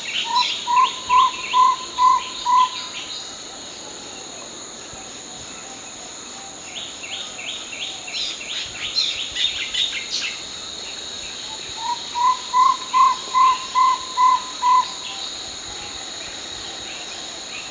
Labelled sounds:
Chestnut-backed Owlet (Glaucidium castanotum)
- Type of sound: song